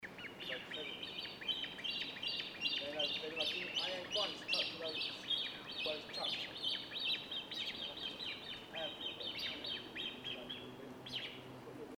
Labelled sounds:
Great Crested Grebe (Podiceps cristatus)
- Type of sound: begging call
- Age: juvenile
- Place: Great Britain (near London), Greater London, England, United Kingdom
- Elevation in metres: 0
- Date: 2014-07-26 06:30